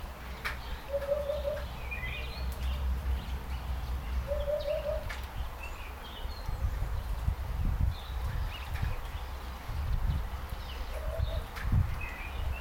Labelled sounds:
African Hoopoe (Upupa africana)
- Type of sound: call
- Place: Fleurdal, Bloemfontein, Free State, South Africa
- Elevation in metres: 1400
- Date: 2019-05-08 11:00